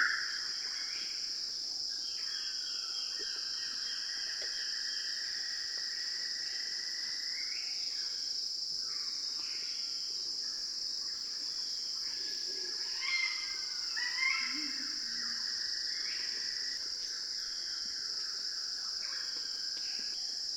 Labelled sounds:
Wilson's Bird-of-paradise (Diphyllodes respublica)
- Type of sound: song